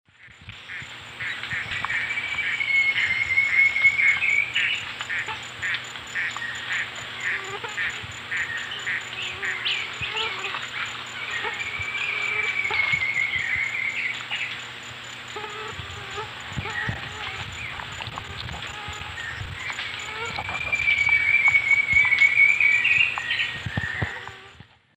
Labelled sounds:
Tschudi's Woodcreeper (Xiphorhynchus chunchotambo)
- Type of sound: song(?)
- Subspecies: napensis
- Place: Loreto: right (w) bank Río Morona, ca. 54 km NNW of mouth of river, Peru
- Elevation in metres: 140